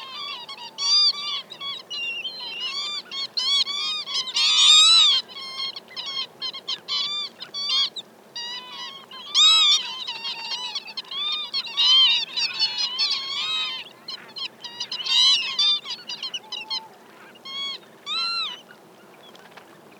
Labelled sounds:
Northern Lapwing (Vanellus vanellus)
- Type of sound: call